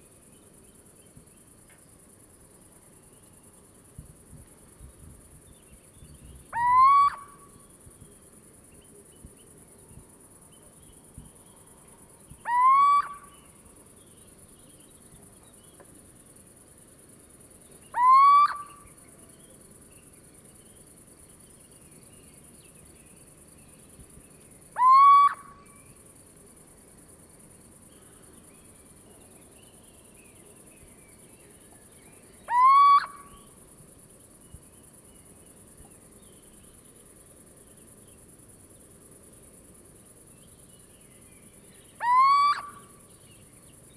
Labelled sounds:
Little Owl (Athene noctua)
- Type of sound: song